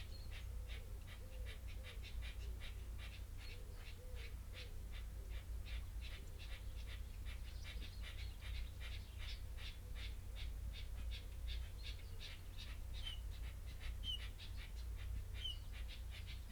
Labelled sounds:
Eurasian Bullfinch (Pyrrhula pyrrhula)
- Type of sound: call
- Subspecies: europaea
- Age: adult
- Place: Ryedale District (near West Lutton), North Yorkshire, England, United Kingdom
- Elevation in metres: 90
- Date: 2021-04-10 09:10
- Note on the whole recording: Bullfinch call ... dpa 4060s clipped to bag to Zoom H5 ... unedited unattended recording ... background noise